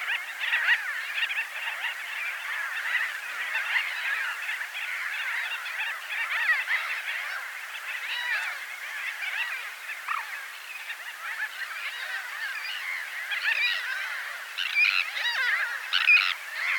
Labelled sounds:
Gull-billed Tern (Gelochelidon nilotica)
- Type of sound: flight call